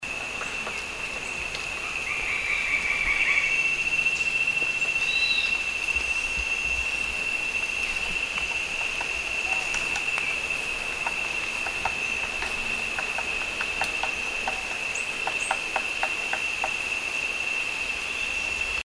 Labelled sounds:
Velasquez's Woodpecker (Melanerpes santacruzi)
- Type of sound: call, drumming
- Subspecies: santacruzi
- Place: Takalik Abaj archeological site, Guatemala
- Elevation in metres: 600
- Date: 2013-03-06 14:30